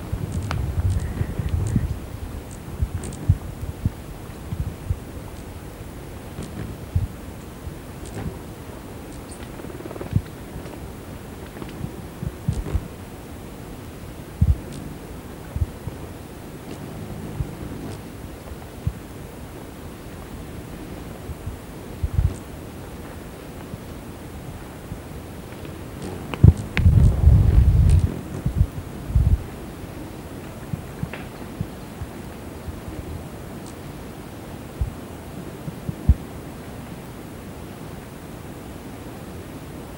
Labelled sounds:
Purple-backed Thornbill (Ramphomicron microrhynchum)
- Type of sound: call